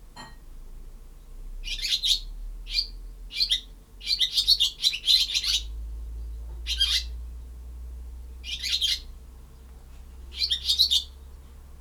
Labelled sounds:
Barn Swallow (Hirundo rustica)
- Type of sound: call